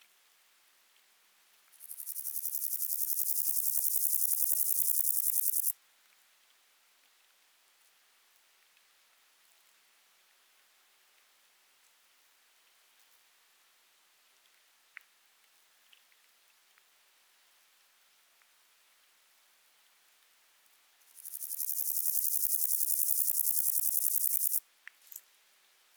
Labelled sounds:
French Grasshopper (Chorthippus saulcyi)
- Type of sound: calling song
- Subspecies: daimei
- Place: Arrondissement de Nice (near Belvédère), Alpes-Maritimes, Provence-Alpes-Côte d'Azur, France
- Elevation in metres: 2200
- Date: 2022-08-26 10:00